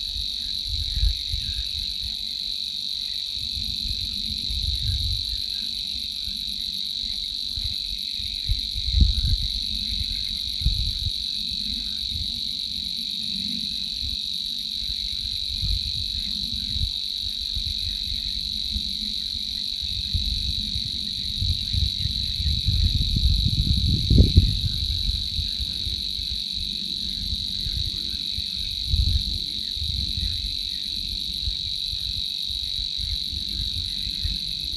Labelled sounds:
Savi's Warbler (Locustella luscinioides)
- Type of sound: song